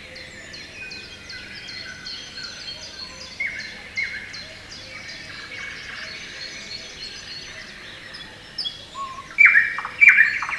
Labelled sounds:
Thrush Nightingale (Luscinia luscinia)
- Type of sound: song